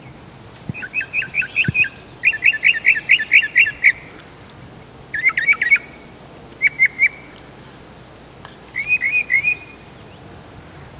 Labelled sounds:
Northern Mockingbird (Mimus polyglottos)
- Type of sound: song
- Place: Old Venice, FL, United States
- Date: 1991-04-26